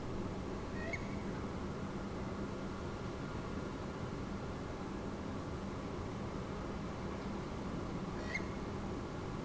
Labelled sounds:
Western Swamphen (Porphyrio porphyrio)
- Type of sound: flight call, nocturnal flight call
- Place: Lattes, Hérault, Occitanie, France
- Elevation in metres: 10
- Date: 2020-03-31 00:00